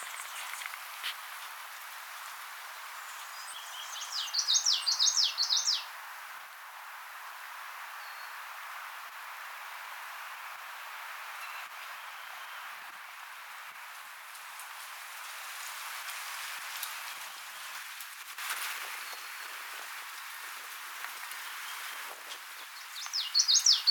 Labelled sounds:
Common Yellowthroat (Geothlypis trichas)
- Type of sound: song
- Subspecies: arizela
- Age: adult
- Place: Swan Lake, Victoria, Vancouver Island, BC, Canada
- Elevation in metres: 10
- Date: 2022-05-16 17:00
- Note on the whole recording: Four calls from single individual in small trees in wetlands